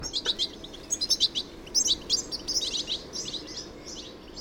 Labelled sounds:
European Goldfinch (Carduelis carduelis)
- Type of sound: song
- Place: Munkahusviken, Karlshamn Municipality, Blekinge län, Sweden
- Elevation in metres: 0
- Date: 2021-07-07 13:00